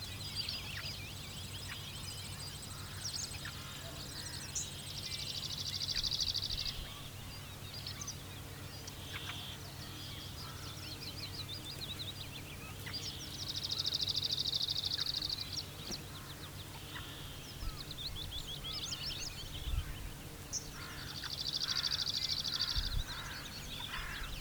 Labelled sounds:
Arctic Warbler (Phylloscopus borealis)